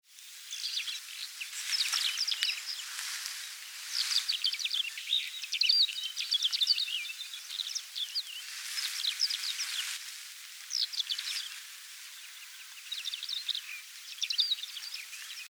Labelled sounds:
Greater Short-toed Lark (Calandrella brachydactyla)
- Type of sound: flight song
- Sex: male
- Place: Hel, Powiat pucki, Pomorskie, Poland
- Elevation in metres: 0
- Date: 2020-06-04 11:30